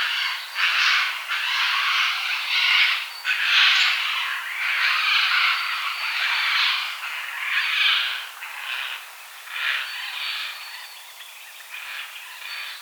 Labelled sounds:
Eurasian Jay (Garrulus glandarius)